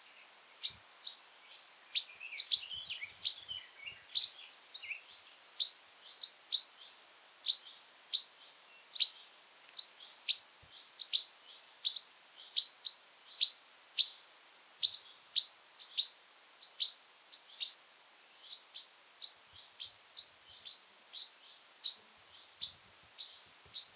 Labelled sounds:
European Pied Flycatcher (Ficedula hypoleuca)
- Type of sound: alarm call
- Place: Lunden, Hissjö, Västerbotten, Sweden
- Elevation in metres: 80
- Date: 2019-06-27 19:09
- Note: Bird alarming from a birch tree in a grove close to a creek